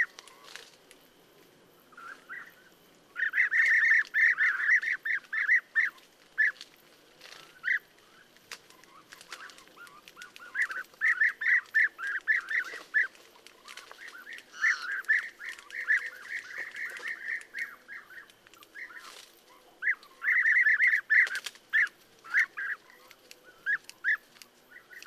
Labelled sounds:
European Bee-eater (Merops apiaster)
- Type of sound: nocturnal flight call